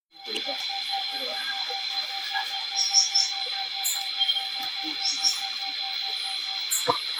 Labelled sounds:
Rufescent Screech Owl (Megascops ingens)
- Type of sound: song
- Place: Reserva ProAves Arrierito Antioqueño, Anorí, Antioquia, Colombia
- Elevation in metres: 1700
- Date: 2021-11-06 17:00